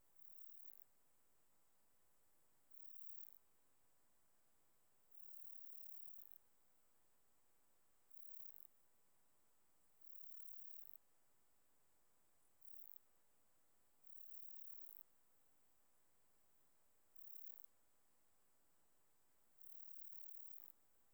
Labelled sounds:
Iberian Bush-cricket (Platycleis iberica)
- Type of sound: calling song
- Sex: male
- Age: adult
- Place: (Castilla y León: Avila) Pozos de Valde(h)ascas 16 july 2019 loc 2, Spain
- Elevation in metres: 1585
- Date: 2019-07-16 16:32